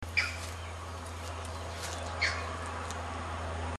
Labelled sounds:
Striated Heron (Butorides striata)
- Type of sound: alarm call
- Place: Río Cebollatí, Lavalleja, Uruguay
- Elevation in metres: 00
- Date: 2006-11-19 16:30